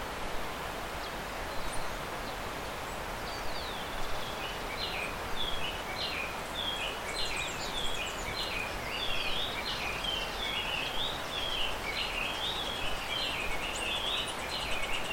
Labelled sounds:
Grey-breasted Wood Wren (Henicorhina leucophrys)
- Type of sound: duet, song
- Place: Reserva Guaquira, Vereda Pueblo Nuevo, Ubaque, Cundinamarca, Colombia
- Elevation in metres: 2800
- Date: 2017-03-19 07:30